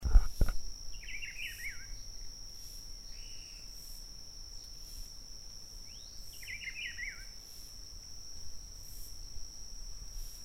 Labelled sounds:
Rufous-browed Peppershrike (Cyclarhis gujanensis)
- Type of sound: song
- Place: La Candelaria, vereda El Guira (Tauramena, Casanare), Colombia
- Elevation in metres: 190
- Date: 2015-05-05 07:51